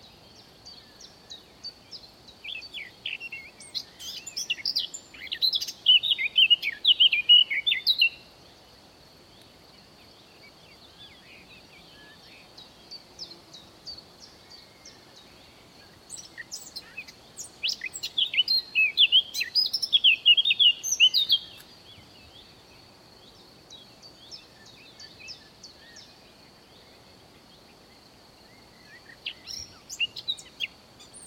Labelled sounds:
Eurasian Blackcap (Sylvia atricapilla)
- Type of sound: song